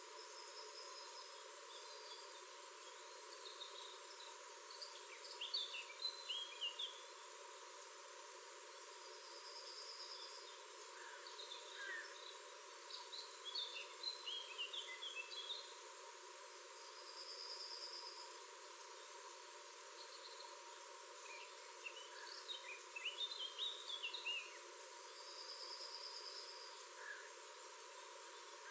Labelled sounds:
Eurasian Blackcap (Sylvia atricapilla)
- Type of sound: song